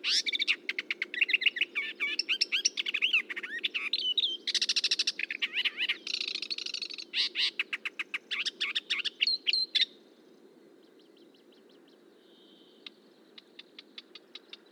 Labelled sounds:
Thick-billed Warbler (Arundinax aedon)
- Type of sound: song